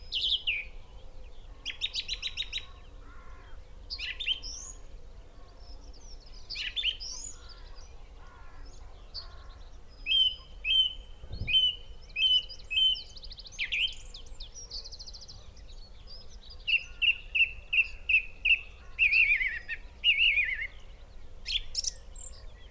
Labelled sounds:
Song Thrush (Turdus philomelos)
- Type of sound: song